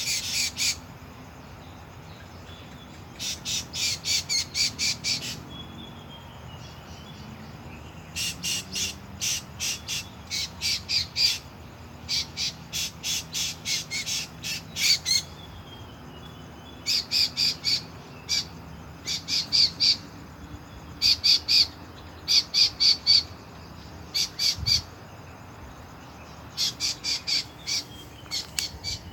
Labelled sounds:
Brown Honeyeater (Lichmera indistincta)
- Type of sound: dawn song